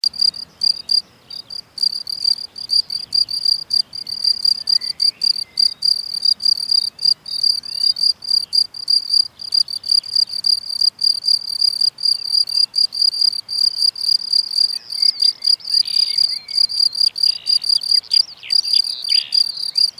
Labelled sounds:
Field Cricket (Gryllus campestris)
- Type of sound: song
- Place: D, B, Spandau, Eiskellerwiesen, Germany
- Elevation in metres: 30
- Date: 2019-05-23 14:23
- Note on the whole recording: Field Cricket is very common in the area on dry places, fallow land, meadows and in fields of rye